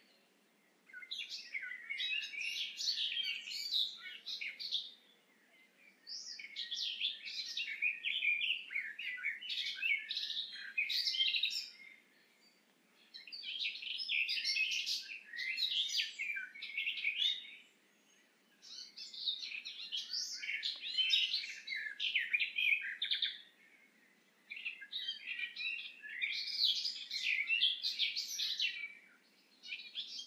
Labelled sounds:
Garden Warbler (Sylvia borin)
- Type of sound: song